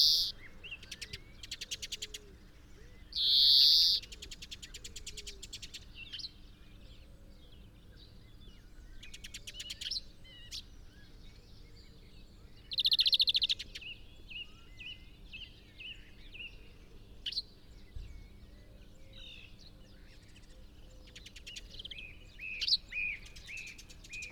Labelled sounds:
European Greenfinch (Chloris chloris)
- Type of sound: call
- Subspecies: harrisoni
- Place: Ryedale District (near East Lutton), North Yorkshire, England, United Kingdom
- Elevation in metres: 80
- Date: 2018-04-09 06:12